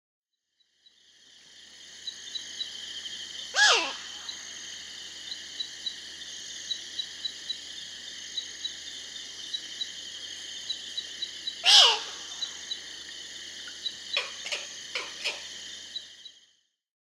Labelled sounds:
Nankeen Night Heron (Nycticorax caledonicus)
- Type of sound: call
- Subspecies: australasiae
- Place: Kakadu National Park (near Kakadu), Northern Territory, Australia
- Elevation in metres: 80
- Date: 2012-09-12 04:30